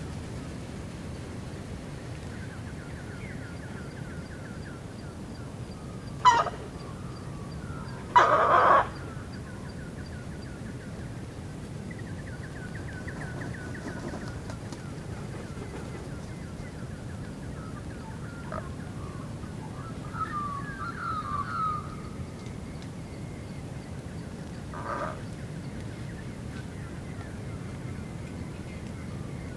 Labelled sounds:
Australian White Ibis (Threskiornis molucca)
- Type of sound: call